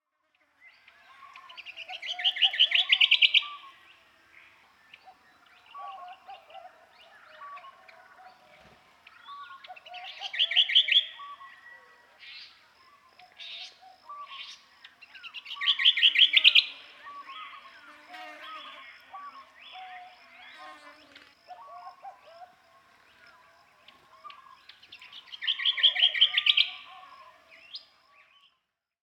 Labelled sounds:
Brown Honeyeater (Lichmera indistincta)
- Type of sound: song
- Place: Artemis Station, Queensland, Australia
- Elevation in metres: 110
- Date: 2018-08-27 07:00